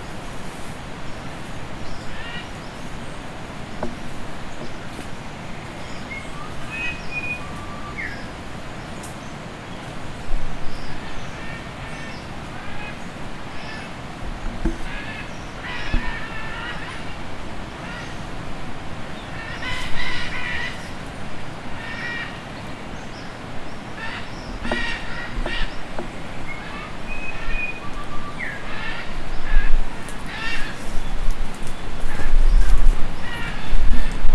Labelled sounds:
Antioquia Wren (Thryophilus sernai)
- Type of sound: song